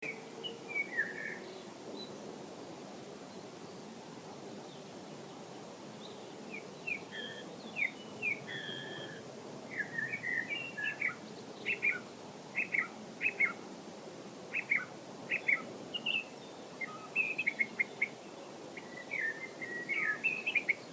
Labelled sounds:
Song Thrush (Turdus philomelos)
- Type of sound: song
- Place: Augsburg, Siebentischwald, east of past Behringer Hof, Germany
- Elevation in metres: 500
- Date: 2017-06-10 12:30